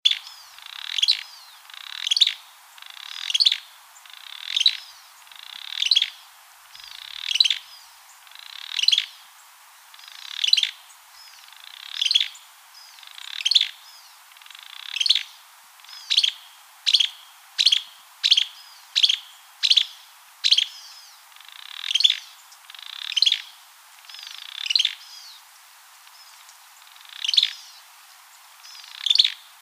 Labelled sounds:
Tawny-crowned Pygmy Tyrant (Euscarthmus meloryphus)
- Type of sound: canto
- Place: Reservas legais/Brandão, Cuite-PB, Paraíba, Brazil
- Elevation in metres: 450
- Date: 2014-04-25 08:20